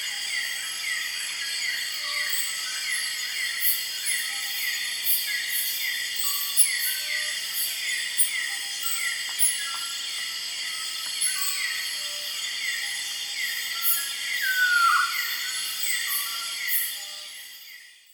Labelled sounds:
Sunda Frogmouth (Batrachostomus cornutus)
- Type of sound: call